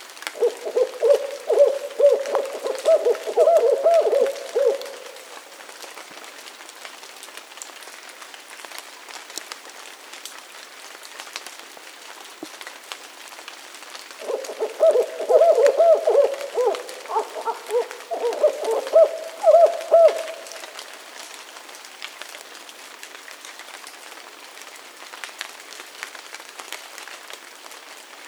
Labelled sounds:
Fulvous Owl (Strix fulvescens)
- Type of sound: song